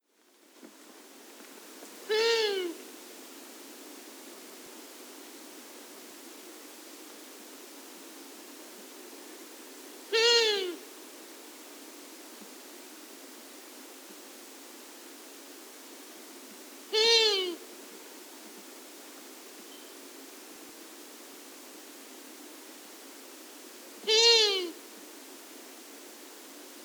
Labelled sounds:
Long-eared Owl (Asio otus)
- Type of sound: call
- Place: Dwingeloo, Westerveld, Drenthe, Netherlands
- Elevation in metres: 10
- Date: 2016-03-03 22:00